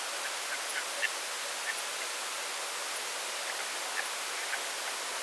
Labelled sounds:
Gadwall (Mareca strepera)
- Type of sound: nocturnal flight call
- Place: Solsonès (near Solsona), Lleida, Catalunya, Spain
- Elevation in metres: 700
- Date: 2020-10-01 03:00
- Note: Recorded using OIympus DM901 set up for NOCMIG night recording. Suburban habitat with groves and some fields